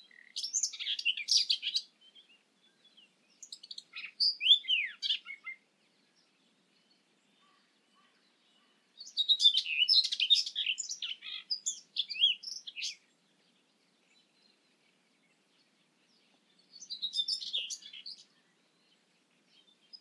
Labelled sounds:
Common Whitethroat (Curruca communis)
- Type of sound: song